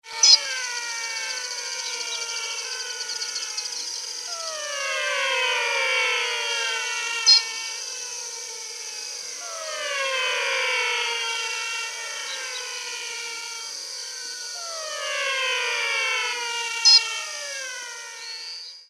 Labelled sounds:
Least Grebe (Tachybaptus dominicus)
- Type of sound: call
- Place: Retiro Sapucai-Estero Guayaqui, Caaguazu, Paraguay
- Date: 2002-11-16